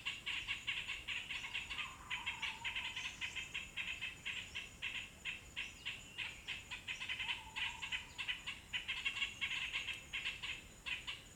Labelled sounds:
Puff-throated Bulbul (Alophoixus pallidus)
- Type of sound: call